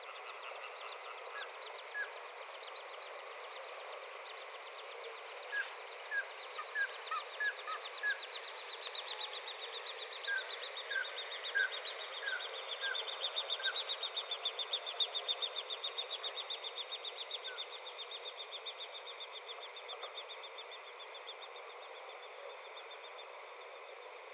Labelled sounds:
Common Scoter (Melanitta nigra)
- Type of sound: nocturnal flight call
- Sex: female, male
- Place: Belz, Morbihan, Bretagne, France
- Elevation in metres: 10
- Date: 2020-04-21 22:00